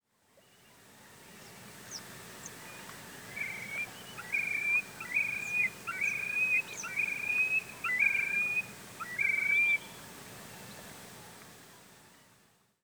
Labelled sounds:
Terek Sandpiper (Xenus cinereus)
- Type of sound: song
- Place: Jiuduansha Wetland National Nature Reserve, Shanghai, China
- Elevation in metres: 0
- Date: 2023-09-07 18:00